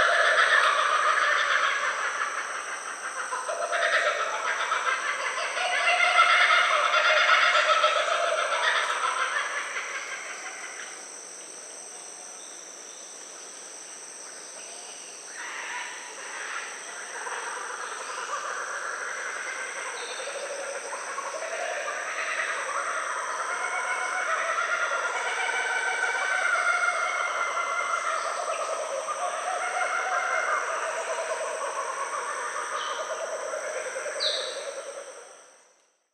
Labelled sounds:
Laughing Kookaburra (Dacelo novaeguineae)
- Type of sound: song